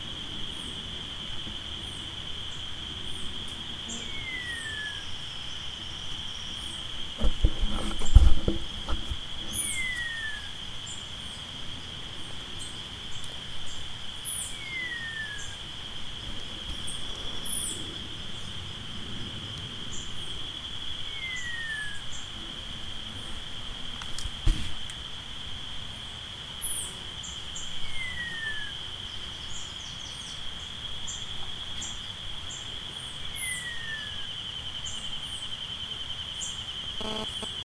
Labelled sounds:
Black-winged Saltator (Saltator atripennis)
- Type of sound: song